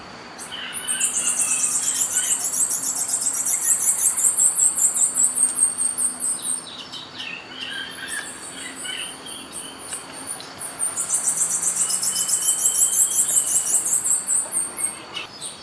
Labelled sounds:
Grey-headed Tanager (Eucometis penicillata)
- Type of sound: alarm call, song
- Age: adult
- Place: Setor Samambaia, mata seca, perto da UFG-Agronomia, Goiânia-Goiás, Brazil
- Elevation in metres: 750
- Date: 2020-10-09 6:39